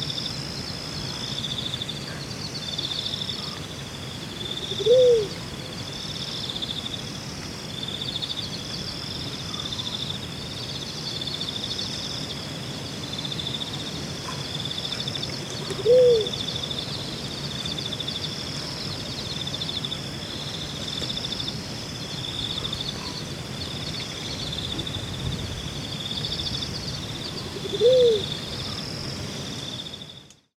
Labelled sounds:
Southern White-faced Owl (Ptilopsis granti)
- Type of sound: song
- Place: Manyeleti Game Reserve, South Africa
- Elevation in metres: 360
- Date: 2023-09-01 04:00